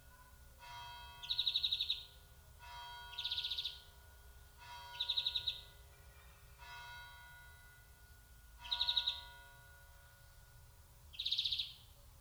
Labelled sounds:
European Greenfinch (Chloris chloris)
- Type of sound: song